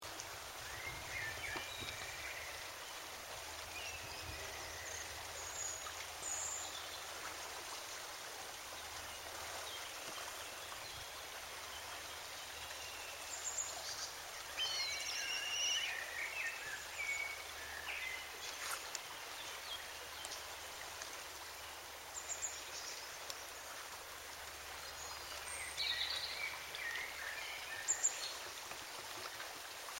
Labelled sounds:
Black Kite (Milvus migrans)
- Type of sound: call
- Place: Le Teich, Gironde, Aquitaine, France
- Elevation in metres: 10